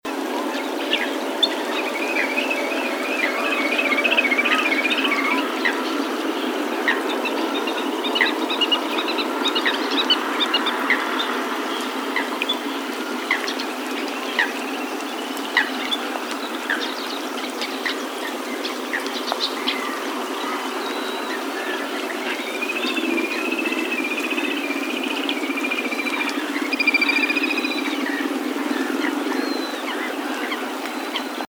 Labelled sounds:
Little Grebe (Tachybaptus ruficollis)
- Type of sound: call, song
- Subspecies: poggei
- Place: Fujin Hei Yupao National Wetlands Park, Heilongjiang, China
- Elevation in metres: 60
- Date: 2012-07-03 16:00